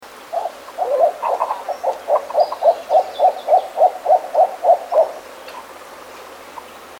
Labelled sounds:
White-cheeked Turaco (Menelikornis leucotis)
- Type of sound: song
- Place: Harenna Forest, Bale Mnts, Ethiopia
- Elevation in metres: 2400
- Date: 2015-12-16